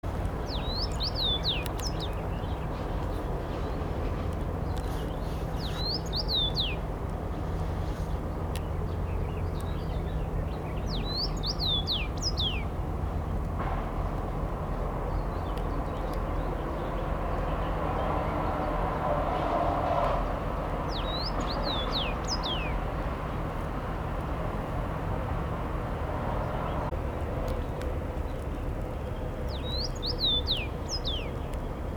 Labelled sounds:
Common Rosefinch (Carpodacus erythrinus)
- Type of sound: song
- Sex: male
- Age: adult
- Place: Cheboksary, gorod Cheboksary, Республика Чувашская - Чувашия, Russian Federation
- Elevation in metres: 190
- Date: 2023-06-28 10:30